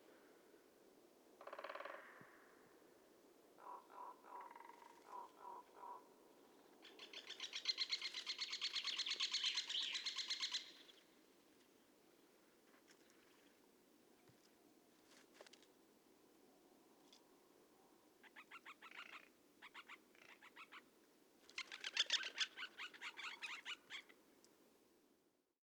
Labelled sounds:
Great Spotted Woodpecker (Dendrocopos major)